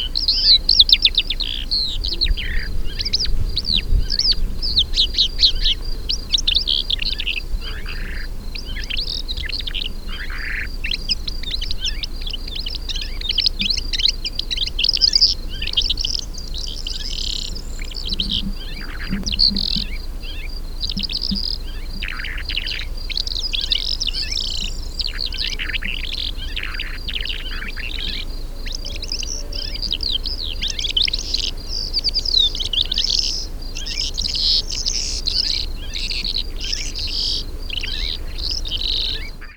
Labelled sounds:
Calandra Lark (Melanocorypha calandra)
- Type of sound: song